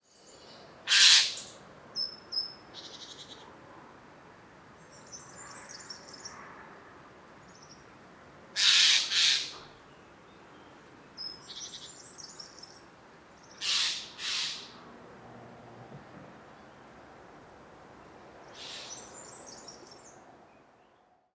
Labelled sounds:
Eurasian Jay (Garrulus glandarius)
- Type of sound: call
- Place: Ribeira da Assêca - Ponte São Domingos, Tavira, Faro, Portugal
- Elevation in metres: 10
- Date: 2022-07-14 07:33